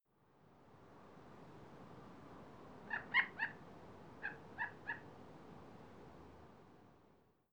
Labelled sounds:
Common Moorhen (Gallinula chloropus)
- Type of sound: flight call
- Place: Arnhem, Arnhem, Gelderland, Netherlands
- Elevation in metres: 10
- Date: 2017-07-21 03:20